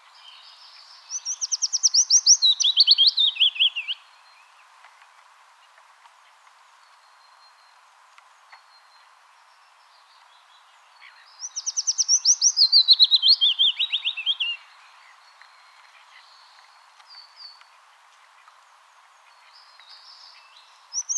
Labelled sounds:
Willow Warbler (Phylloscopus trochilus)
- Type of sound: song